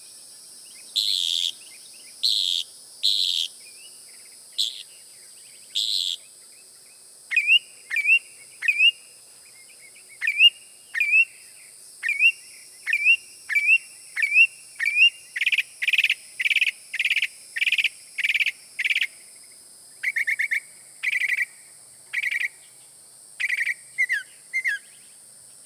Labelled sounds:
Northern Mockingbird (Mimus polyglottos)
- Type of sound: song